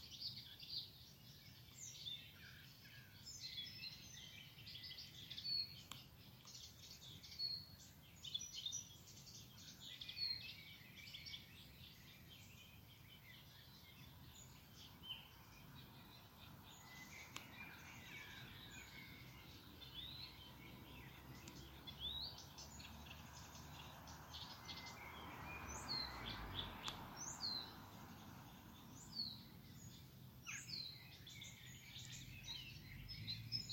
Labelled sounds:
Blyth's Reed Warbler (Acrocephalus dumetorum)
- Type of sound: song